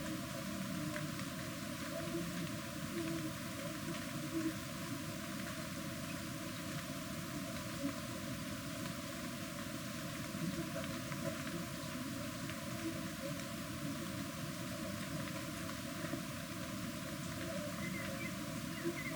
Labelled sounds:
Common Blackbird (Turdus merula)